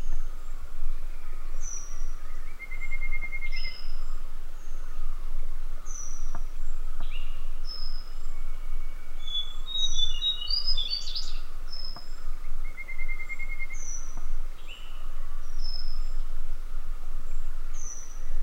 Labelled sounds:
Lesser Shortwing (Brachypteryx leucophris)
- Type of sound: song